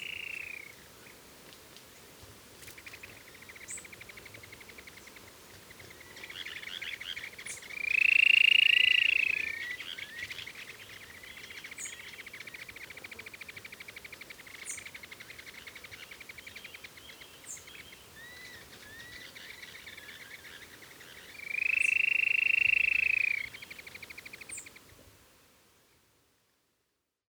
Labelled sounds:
Caatinga Antwren (Herpsilochmus sellowi)
- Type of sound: song